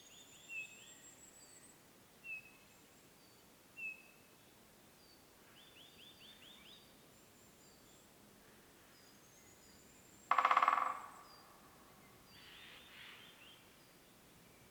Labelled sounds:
Great Spotted Woodpecker (Dendrocopos major)
- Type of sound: drumming